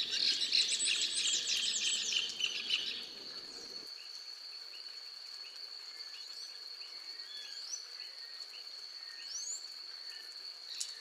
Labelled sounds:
Sayaca Tanager (Thraupis sayaca)